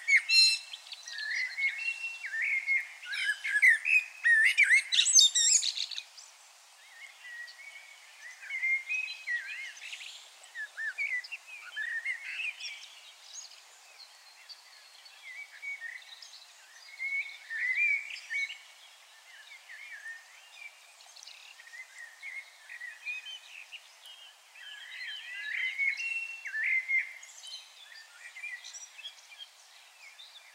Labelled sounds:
Common Blackbird (Turdus merula)
- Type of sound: song